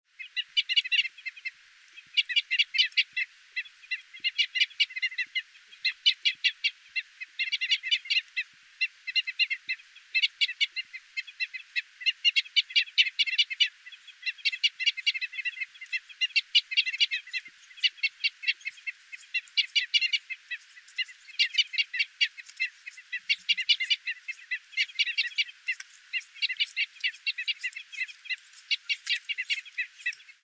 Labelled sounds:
Red Crossbill (Loxia curvirostra)
- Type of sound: call
- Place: Gmina Bukowina Tatrzańska (near Zakopane), tatrzański, małopolskie, Poland
- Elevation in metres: 1000
- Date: 2015-11-15 11:30
- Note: Flock of about 15 birds